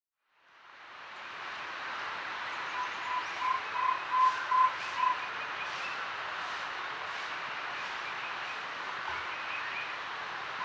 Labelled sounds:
Chestnut-backed Owlet (Glaucidium castanotum)
- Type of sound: song
- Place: Kitulgala village area, Sri Lanka
- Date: 2016-03-20 8:00